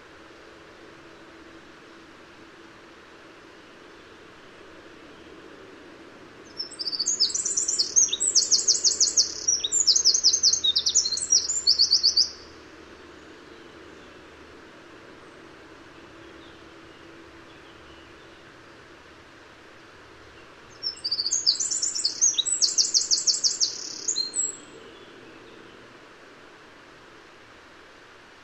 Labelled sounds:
Eurasian Wren (Troglodytes troglodytes)
- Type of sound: song